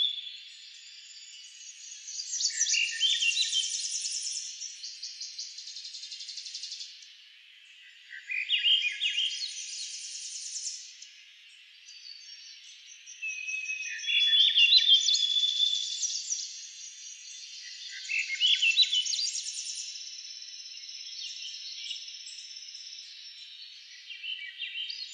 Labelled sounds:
White-throated Sparrow (Zonotrichia albicollis)
- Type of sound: song